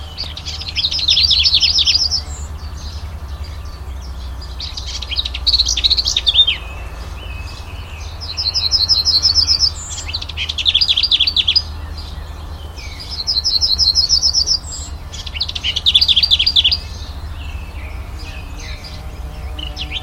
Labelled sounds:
Lesser Whitethroat (Curruca curruca)
- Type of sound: song